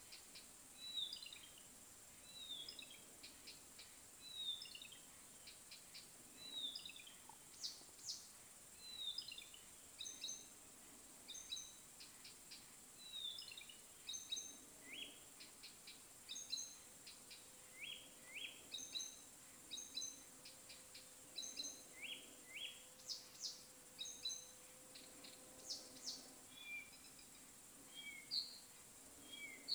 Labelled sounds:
Blyth's Reed Warbler (Acrocephalus dumetorum)
- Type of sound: song